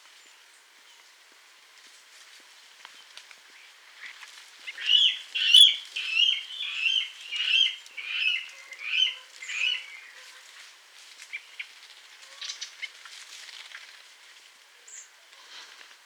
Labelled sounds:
Water Rail (Rallus aquaticus)
- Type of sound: call
- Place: Armorique Natural Regional Park (near Ouessant), Finistère, Bretagne, France
- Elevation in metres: 30
- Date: 2018-10-29 09:00